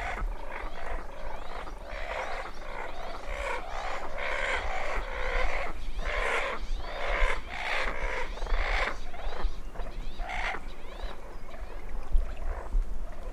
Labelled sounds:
Brown Teal (Anas chlorotis)